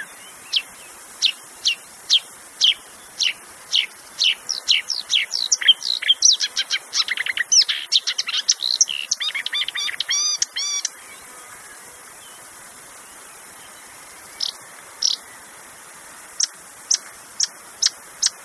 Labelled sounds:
Marsh Warbler (Acrocephalus palustris)
- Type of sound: song